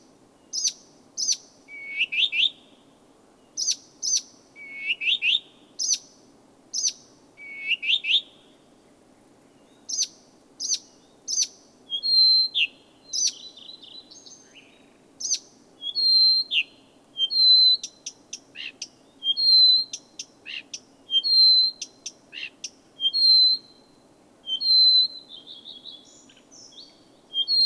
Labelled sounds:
Blyth's Reed Warbler (Acrocephalus dumetorum)